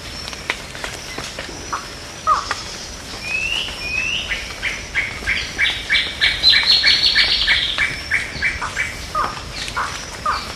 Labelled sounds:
Manu Antbird (Cercomacra manu)
- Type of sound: song